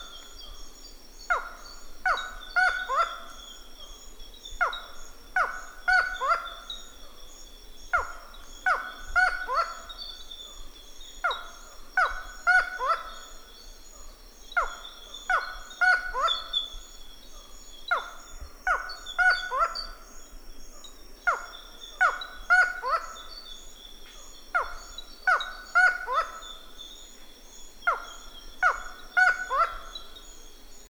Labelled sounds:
Cryptic Forest Falcon (Micrastur mintoni)
- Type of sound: song